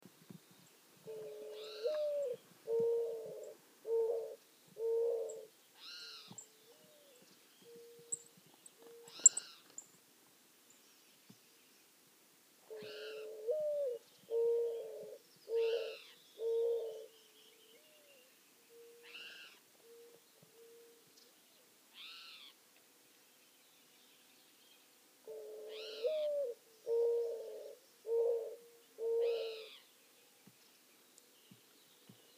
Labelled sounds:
Mourning Dove (Zenaida macroura)
- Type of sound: song
- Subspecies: marginella
- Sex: male
- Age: adult
- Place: Round Valley, Chiricahua Mountains, Cochise Co., Arizona, United States
- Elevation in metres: 1300
- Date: 2020-03-29 07:54
- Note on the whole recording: from an exposed perch on a dead side branch 10 m up on the side of a leafless sycamore; second of two individuals recorded on this date